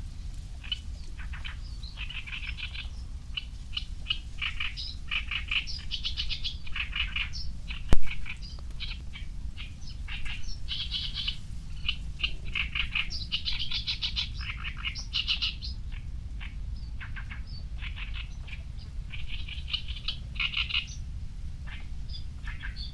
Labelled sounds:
Oriental Reed Warbler (Acrocephalus orientalis)
- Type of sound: song